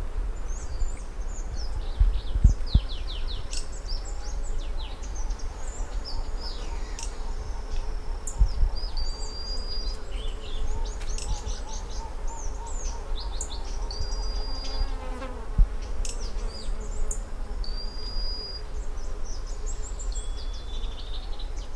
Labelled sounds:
Red-faced Crimsonwing (Cryptospiza reichenovii)
- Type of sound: song